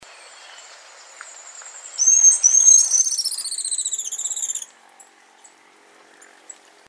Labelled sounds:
Buff-banded Tyrannulet (Mecocerculus hellmayri)
- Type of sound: call
- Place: 'Siberia' NE of Empalme, Santa Cruz dept., Bolivia
- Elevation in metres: 2600
- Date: 2012-09-14 08:30
- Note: Response to playback (the two long notes are the playback overlapping the chatter call of the real bird); agitated chatter from a bird (same bird as in XC124003). While vocalizing, the bird fluttered its wings and cocked it tail